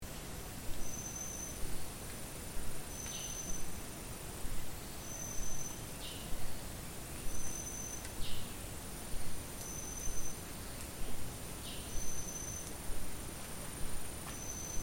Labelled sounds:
Black-headed Bulbul (Brachypodius melanocephalos)
- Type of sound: song
- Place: Protection forest, eight point count on forest interior, Laos university demostration forest, Vientiane Prefecture, Laos
- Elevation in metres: 240
- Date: 2018-11-09 16:30